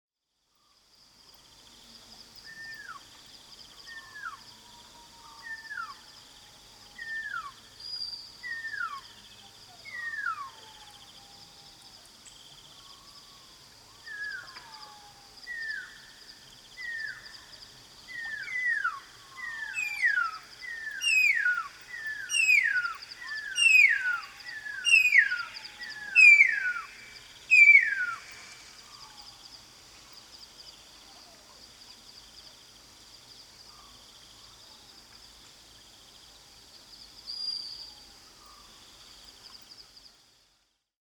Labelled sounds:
Pearl-spotted Owlet (Glaucidium perlatum)
- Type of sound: song
- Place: Limpopo River, Botswana
- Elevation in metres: 550
- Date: 2023-09-04 21:30